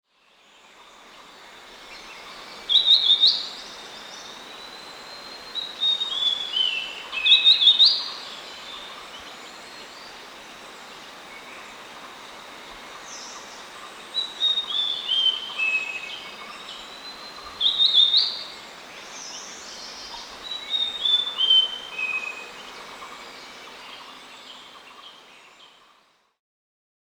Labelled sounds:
Grey-headed Canary-flycatcher (Culicicapa ceylonensis)
- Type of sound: song
- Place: Ta Nung Valley, Vietnam
- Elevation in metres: 1400